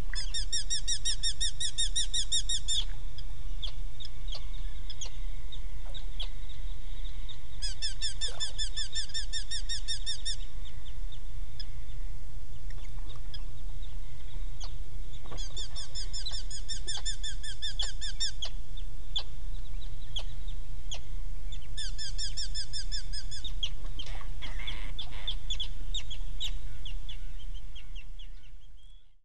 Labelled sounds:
Common Kestrel (Falco tinnunculus)